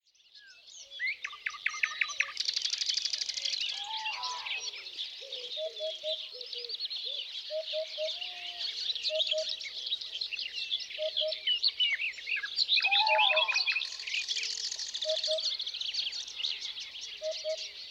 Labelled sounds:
Eurasian Hoopoe (Upupa epops)
- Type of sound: song
- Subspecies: epops
- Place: Mörbylånga kommun, Öland, Sweden
- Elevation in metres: 0
- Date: 2022-06-08 05:00